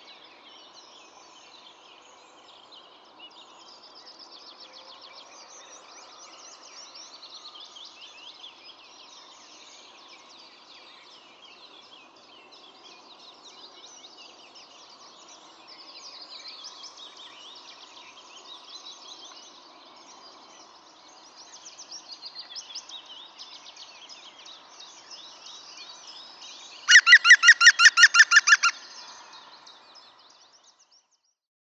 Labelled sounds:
European Green Woodpecker (Picus viridis)
- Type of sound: song